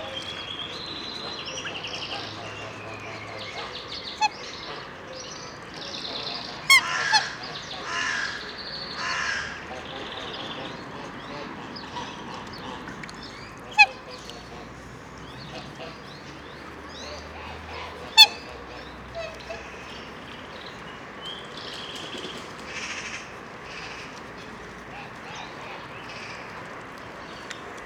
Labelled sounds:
Black Swan (Cygnus atratus)